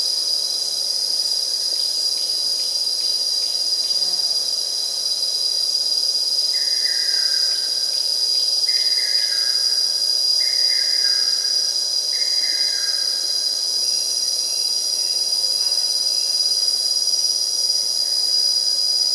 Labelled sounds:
Red-chested Cuckoo (Cuculus solitarius)
- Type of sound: call